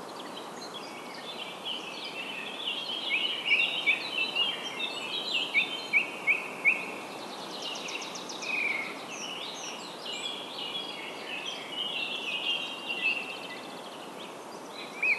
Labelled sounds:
Song Thrush (Turdus philomelos)
- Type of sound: song